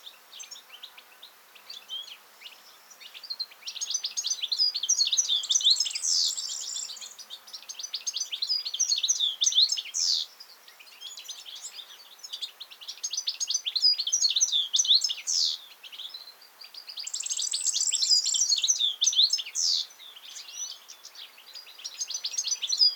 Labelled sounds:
European Goldfinch (Carduelis carduelis)